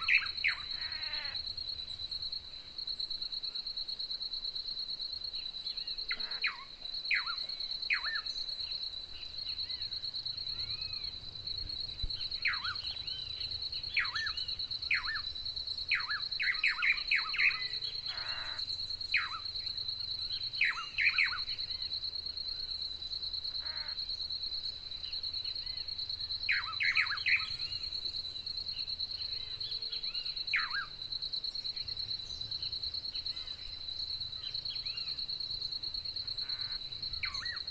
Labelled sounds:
Blue Manakin (Chiroxiphia caudata)
- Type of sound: call